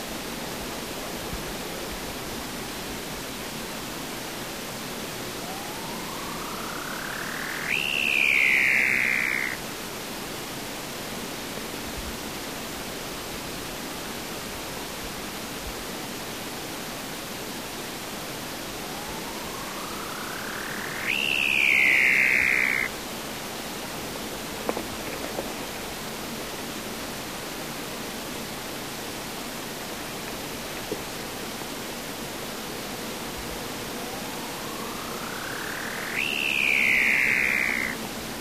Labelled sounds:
Swallow-tailed Nightjar (Uropsalis segmentata)
- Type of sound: song